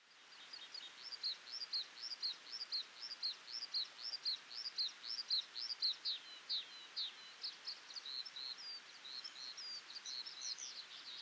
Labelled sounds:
Oriental Skylark (Alauda gulgula)
- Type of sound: song
- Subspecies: gulgula
- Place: Donkoi, Vientiane Prefecture, Laos
- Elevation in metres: 160
- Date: 2021-02-24 07:15
- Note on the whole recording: Singing in flight on breeding grounds; starting a bit distant then moving more closely, initially very varied song then switching to more monotonous repeated phrases